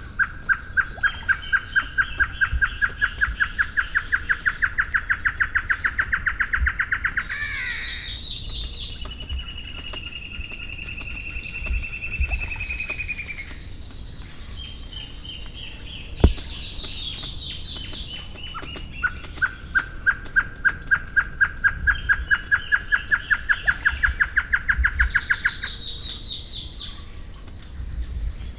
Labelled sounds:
Great Antshrike (Taraba major)
- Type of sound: song